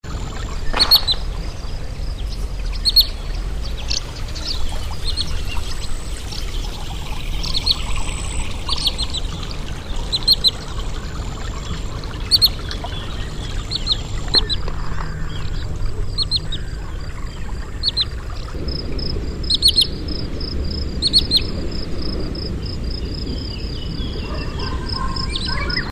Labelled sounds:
Wood Sandpiper (Tringa glareola)
- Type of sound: flight call
- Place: Rossano (near Pantano Martucci), Provincia di Cosenza, Calabria, Italy
- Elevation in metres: 0
- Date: 2015-07-31 08:10